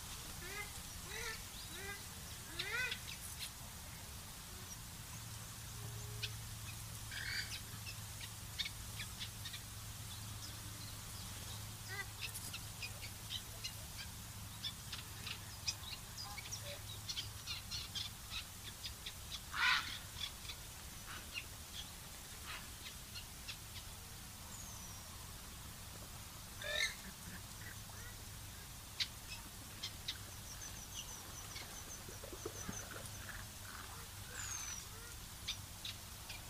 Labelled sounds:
African Reed Warbler (Acrocephalus baeticatus)